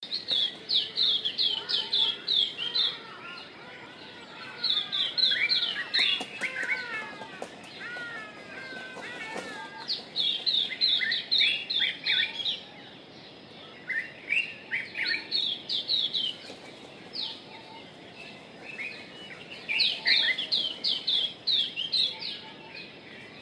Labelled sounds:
Cape White-eye (Zosterops virens)
- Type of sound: song
- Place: Hibiscus Coast Municipality (near Port Edward), Ugu District Municipality, KwaZulu-Natal, South Africa
- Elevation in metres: 10
- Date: 2018-11-08 06:00
- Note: Bird heard singing in the dawn chorus from tall trees at a campsite along the river in early summer